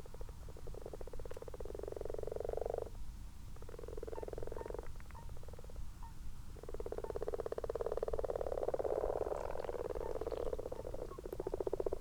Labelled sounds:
Common Frog (Rana temporaria)
- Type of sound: advertisement call